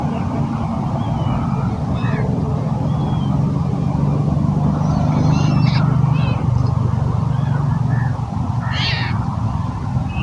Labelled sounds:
Brown-headed Gull (Chroicocephalus brunnicephalus)
- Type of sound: call, song
- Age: adult
- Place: Kancheepuram (near Thiruvidanthai), Tamil Nadu, India
- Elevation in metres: 0
- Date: 2022-02-13 08:00
- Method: in the hand